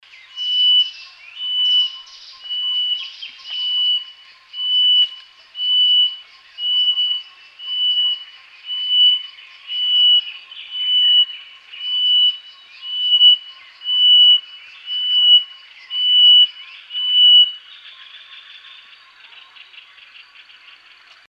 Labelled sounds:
Black-faced Rufous Warbler (Bathmocercus rufus)
- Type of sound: song
- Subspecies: vulpinus
- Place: Rondo Retreat garden and nearby trail system, Kakamega Forest, Kakamega County, Kenya
- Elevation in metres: 1600
- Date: 2018-11-24 09:44